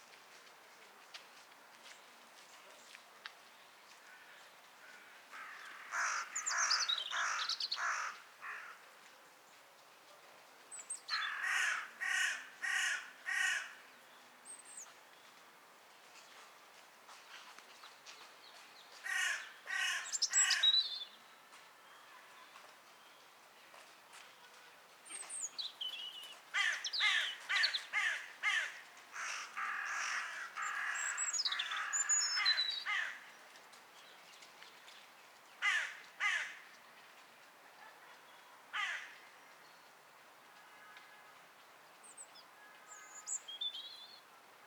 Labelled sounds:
European Robin (Erithacus rubecula)
- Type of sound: song